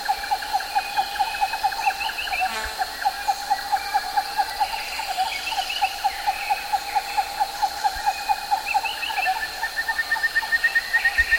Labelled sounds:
Mountain Barbet (Psilopogon monticola)
- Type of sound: song